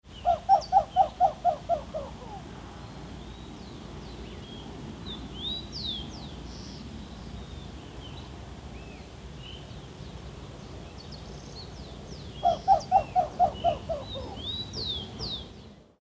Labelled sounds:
White-throated Tapaculo (Scelorchilus albicollis)
- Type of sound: call, song
- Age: adult
- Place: Curacaví, Melipilla, Región Metropolitana, Chile
- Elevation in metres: 440
- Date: 2020-12-19 11:00